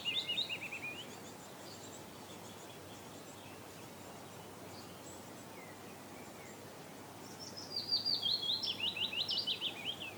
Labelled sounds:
Willow Warbler (Phylloscopus trochilus)
- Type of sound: song